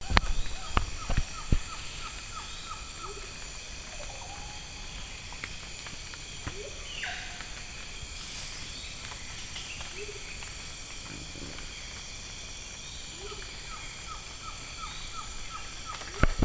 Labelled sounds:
Green-backed Trogon (Trogon viridis)
- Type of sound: song
- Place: Yuyapichis, Provincia de Puerto Inca, Huánuco, Peru
- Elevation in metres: 240
- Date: 2017-04-21 07:30
- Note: not modified, was recorded in natural primary rain forest